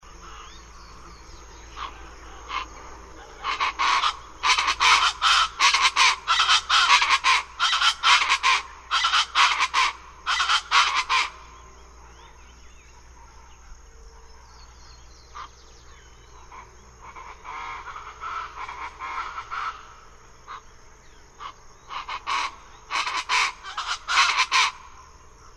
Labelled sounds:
Chaco Chachalaca (Ortalis canicollis)
- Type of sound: duet, song
- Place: Fazenda Santa Tereza, Rio Pixaim, Mato Grosso, Brazil
- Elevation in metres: 110
- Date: 2000-09-19 06:30
- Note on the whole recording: farmland - pair in midstorey of tree about 200m away - at least two other pairs singing too